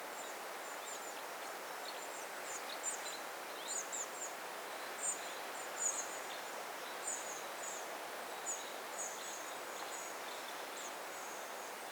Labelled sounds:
Hawfinch (Coccothraustes coccothraustes)
- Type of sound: call
- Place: Rechka Mishiha village at Baikal Ringing Station, Tankhoy, Irkutsk, Russian Federation
- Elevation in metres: 461
- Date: 2018-05-27 07:28